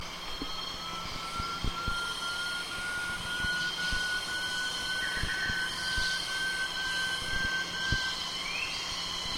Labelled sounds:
Dwarf Koel (Microdynamis parva)
- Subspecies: parva
- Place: Dabra, Southern Mamberamo basin, Papua, Indonesia
- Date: 2000-09-06 08:00